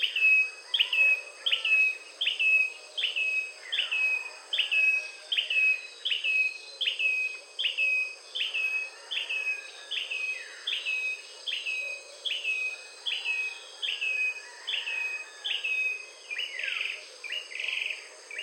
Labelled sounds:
Grey-backed Tailorbird (Orthotomus derbianus)
- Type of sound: song